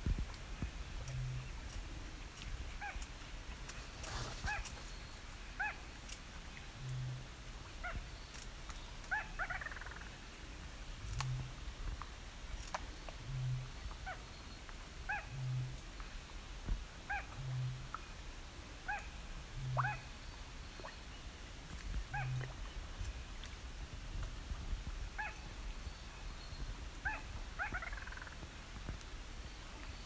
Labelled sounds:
Little Crake (Zapornia parva)
- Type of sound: song